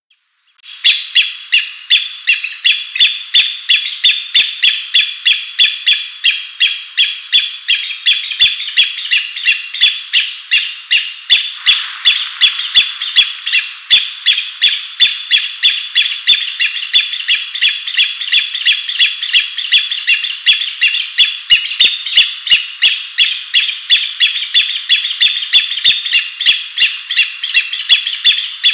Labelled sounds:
Crowned Hornbill (Lophoceros alboterminatus)
- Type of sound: call
- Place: Pemba North, Ngezi Forest edge, Tanzania
- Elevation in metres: 35
- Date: 2021-01-16 10:04